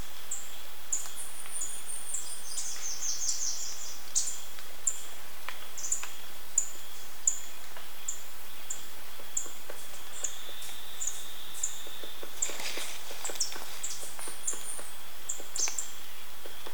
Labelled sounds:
Multicolored Tanager (Chlorochrysa nitidissima)
- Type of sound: call
- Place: Parque Regional Barbas-Bremen, Filandia, Quindio. Sector Bremen-La Popa, Colombia
- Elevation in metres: 1900
- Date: 2007-12-02 11:15
- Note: Ref: OHM12B 116